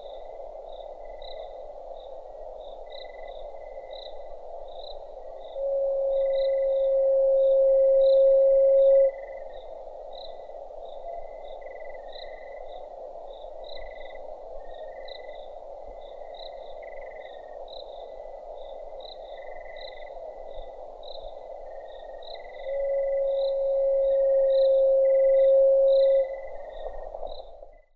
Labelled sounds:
Buff-spotted Flufftail (Sarothrura elegans)
- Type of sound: song